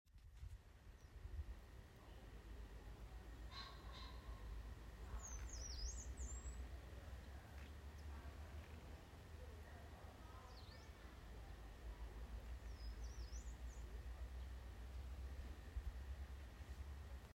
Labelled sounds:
Yellow-browed Warbler (Phylloscopus inornatus)
- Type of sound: call, song
- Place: University of Chinese Academy of Science, Yanqi Lake Campus, Beijing, China
- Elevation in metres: 90
- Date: 2022-05-02 17:40